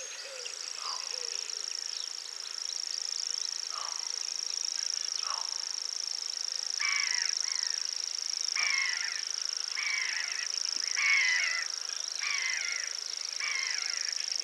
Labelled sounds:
Common Grasshopper Warbler (Locustella naevia)
- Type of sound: song